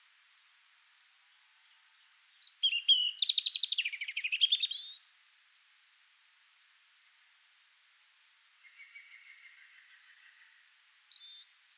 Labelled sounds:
European Robin (Erithacus rubecula)
- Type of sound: song